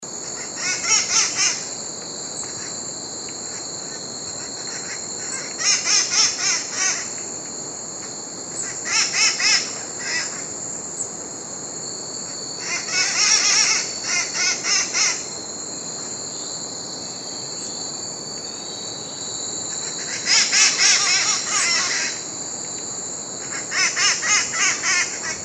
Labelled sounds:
Red-masked Parakeet (Psittacara erythrogenys)
- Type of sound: call
- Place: El Oro: Daucay, Ecuador
- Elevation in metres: 750
- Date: 1993-04-20 11:30